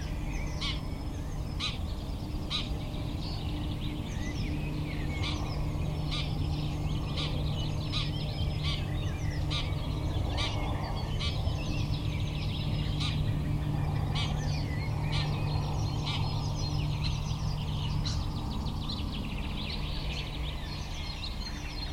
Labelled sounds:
Red-backed Shrike (Lanius collurio)